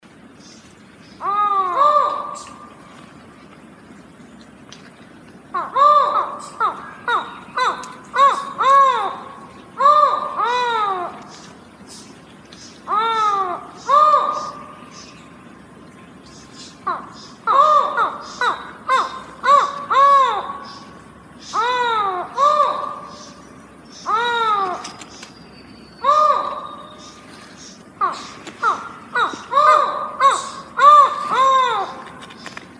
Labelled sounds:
Collared Forest Falcon (Micrastur semitorquatus)
- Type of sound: vocalization of the couple
- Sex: female, male
- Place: Cotia, São Paulo, Brazil
- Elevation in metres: 900
- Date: 2016-09-08 09:30
- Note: recording was very clear, the couple was spotted on a